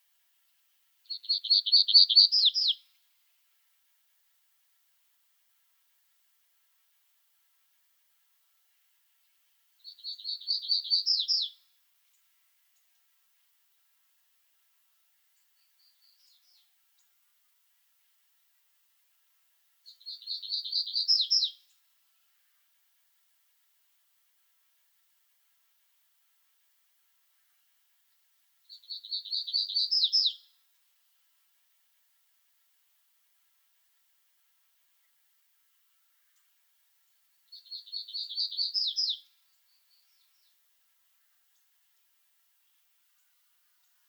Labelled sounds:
Black-throated Grey Warbler (Setophaga nigrescens)
- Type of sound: song